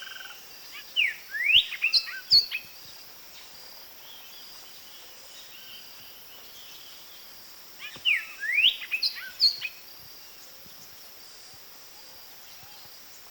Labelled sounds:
Cinnamon-bellied Saltator (Saltator grandis)
- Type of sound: song